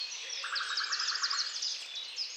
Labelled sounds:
Common Cuckoo (Cuculus canorus)
- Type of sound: call, flight call
- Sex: female
- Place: Dampierre-en-Yvelines, Yvelines, Île-de-France, France
- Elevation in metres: 100
- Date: 2020-05-14 05:30